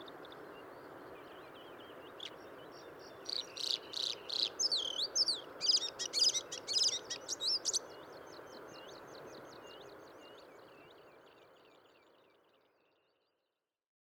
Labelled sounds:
Bluethroat (Luscinia svecica)
- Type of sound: song